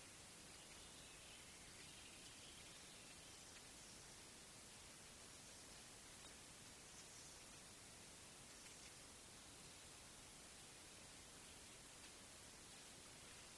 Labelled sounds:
White-browed Shortwing (Brachypteryx montana)
- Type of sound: song